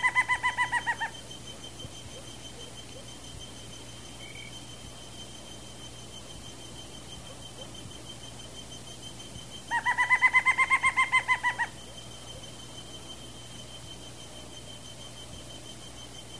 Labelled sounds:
Koepcke's Screech Owl (Megascops koepckeae)
- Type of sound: song